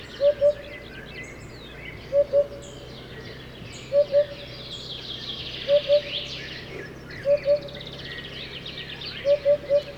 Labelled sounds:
Eurasian Hoopoe (Upupa epops)
- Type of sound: song
- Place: Sekulovo, Dulovo, Silistra, Bulgaria
- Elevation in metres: 260
- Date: 2013-05-07 15:00